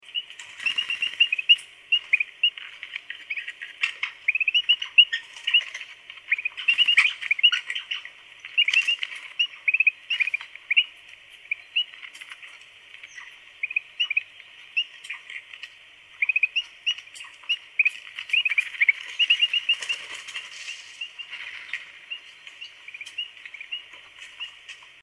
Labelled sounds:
Pine Grosbeak (Pinicola enucleator)
- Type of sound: call
- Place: Neljän Tuulen Tupa, Lapland, Finland
- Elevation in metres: 170
- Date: 2019-07-18 02:30
- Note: Bubbling call